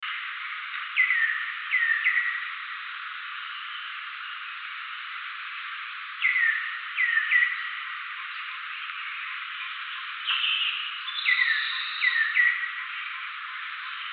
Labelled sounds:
African Emerald Cuckoo (Chrysococcyx cupreus)
- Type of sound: song
- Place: Katimok Forest, Tugen Hills, Kenya
- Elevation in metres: 2200
- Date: 2014-11-08 09:30